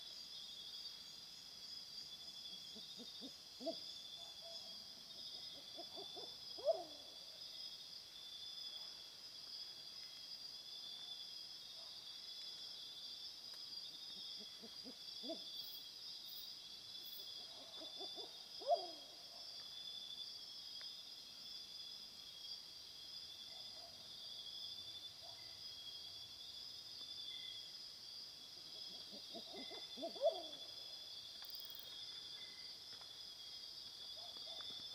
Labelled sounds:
Black-banded Owl (Strix huhula)
- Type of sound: song
- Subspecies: albomarginata
- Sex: female, male
- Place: Caraguatatuba, Caraguatatuba, State of São Paulo, Brazil
- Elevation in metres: 600
- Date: 2017-05-24 19:30